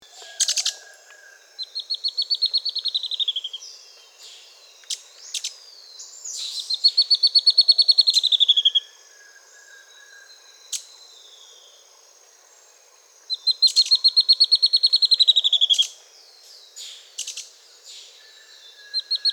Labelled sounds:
Rufous-faced Antbird (Myrmelastes rufifacies)
- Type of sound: call, song
- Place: Cristalino Jungle Lodge, MT, Brazil
- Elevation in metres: 250
- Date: 2009-08-29 07:00